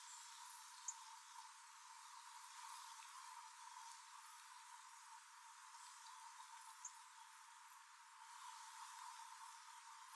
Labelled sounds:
Yellowhammer (Emberiza citrinella)
- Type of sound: call
- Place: Bobingen / Schwettinger -in Bayern, Germany
- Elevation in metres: 516
- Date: 2021-09-19